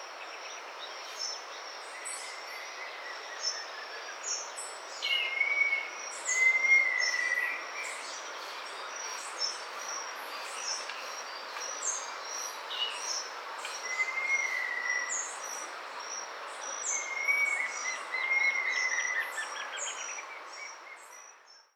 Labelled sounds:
Little Tinamou (Crypturellus soui)
- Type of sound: song